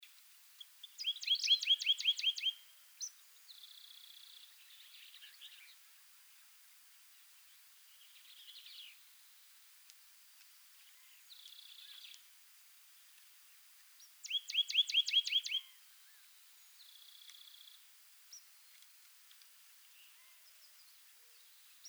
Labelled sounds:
Canyon Towhee (Melozone fusca)
- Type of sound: song
- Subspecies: mesoleuca
- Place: San Bernardino National Wildlife Refuge, Cochise County, Arizona, United States
- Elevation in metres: 1100
- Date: 2012-04-10 07:24